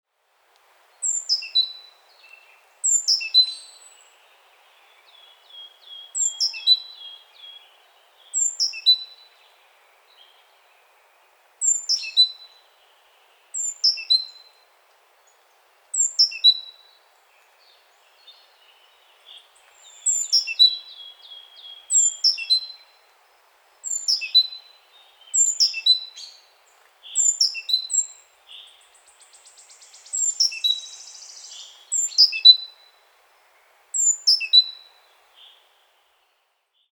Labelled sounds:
Great Tit (Parus major)
- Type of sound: call
- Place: Gmina Iłowo-Osada (near Narzym), Działdowo County, Warmian-Masurian Voivodeship, Poland
- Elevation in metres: 160
- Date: 2014-05-08 06:00